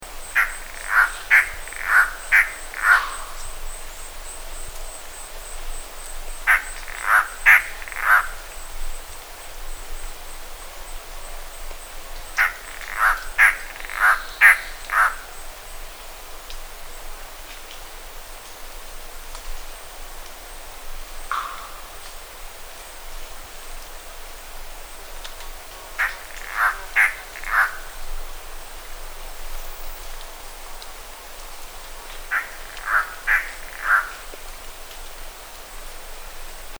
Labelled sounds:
Grey Antbird (Cercomacra cinerascens)
- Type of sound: song
- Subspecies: iterata
- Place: Porto Velho, Rondônia, Brazil
- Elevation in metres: 100
- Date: 2015-11-08 09:30